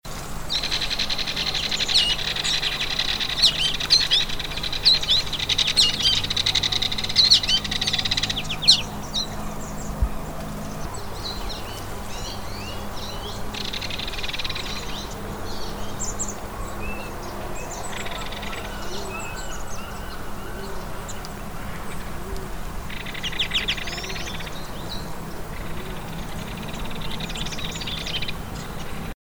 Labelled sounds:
Belted Kingfisher (Megaceryle alcyon)
- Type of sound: call
- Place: Rocky Point Bird Observatory, Metchosin, Vancouver Island, BC, Canada
- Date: 2012-08-16 07:00